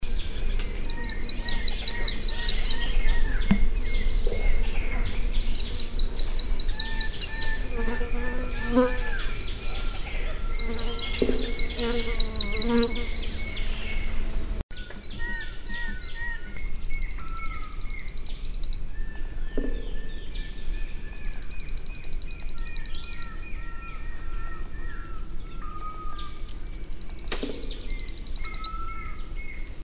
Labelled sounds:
Tooth-billed Wren (Odontorchilus cinereus)
- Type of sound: song
- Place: Guajará-Mirim, RO. c.20 km SE of Pakaas Palafitas Lodge, Brazil
- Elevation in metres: 130
- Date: 2003-03-28 09:50